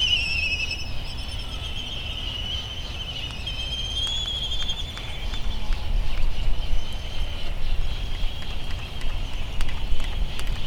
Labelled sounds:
Laysan Albatross (Phoebastria immutabilis)